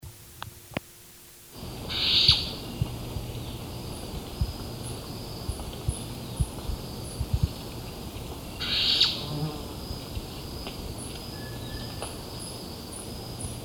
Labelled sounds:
Olive-backed Woodcreeper (Xiphorhynchus triangularis)
- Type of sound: alarm call?
- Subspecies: triangularis
- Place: Morona-Santiago: w-slope Cord. de Cutucú, Ecuador
- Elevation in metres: 1620
- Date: 2002-08-19 11:10